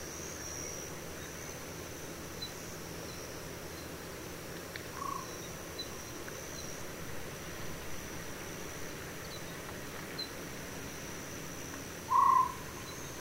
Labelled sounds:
Arabian Scops Owl (Otus pamelae)
- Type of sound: song